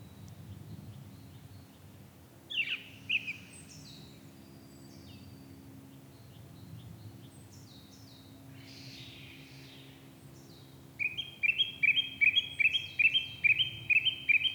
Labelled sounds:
Song Thrush (Turdus philomelos)
- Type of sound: song